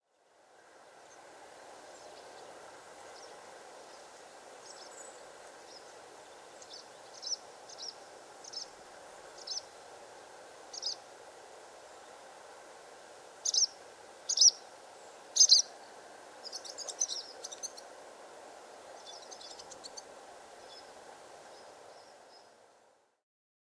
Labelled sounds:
Barn Swallow (Hirundo rustica)
- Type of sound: call, flight call
- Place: Landsort, Nynäshamn Municipality, Stockholms län, Sweden
- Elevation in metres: 10
- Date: 2021-08-21 06:30